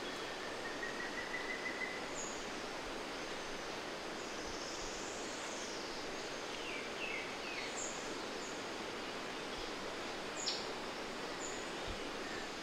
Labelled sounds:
Mayan Antthrush (Formicarius moniliger)
- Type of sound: song